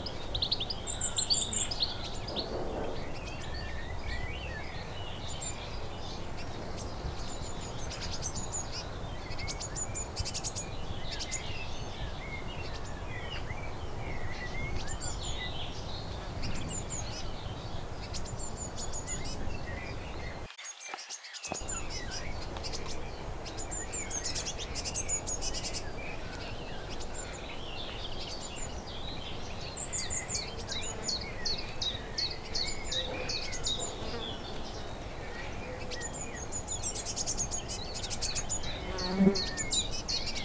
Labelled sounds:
Eurasian Blue Tit (Cyanistes caeruleus)
- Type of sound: call